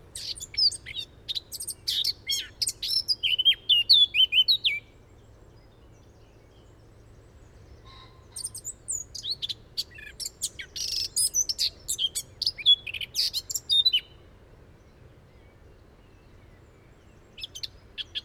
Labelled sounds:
Eurasian Blackcap (Sylvia atricapilla)
- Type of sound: song